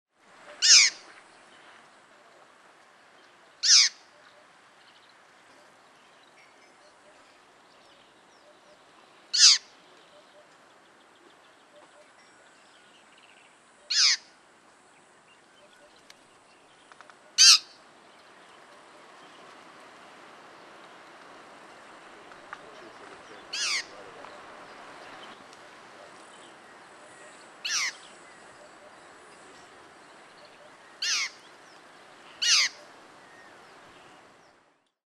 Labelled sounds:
Ashy Starling (Lamprotornis unicolor)
- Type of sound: call
- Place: Tarangire National Park, Manyara, Tanzania
- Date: 2019-10-29 12:30